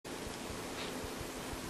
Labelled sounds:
Bay-vented Cotinga (Doliornis sclateri)
- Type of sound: call
- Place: Bosque Unchog, Huanuco, Peru
- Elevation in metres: 3490
- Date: 2006-06-06 9:30